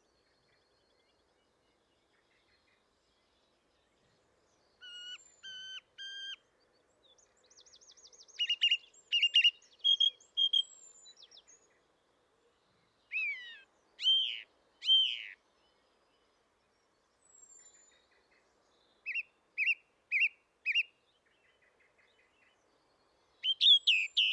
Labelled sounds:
Song Thrush (Turdus philomelos)